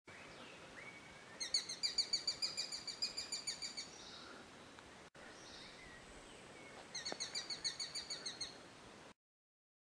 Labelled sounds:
White-breasted Hawk (Accipiter chionogaster)
- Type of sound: alarm call
- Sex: male
- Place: Chalatenango, El Salvador
- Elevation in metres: 1300
- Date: 2015-05-01 12:30
- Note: Vocalización de un macho en comportamiento de distracción para proteger el nido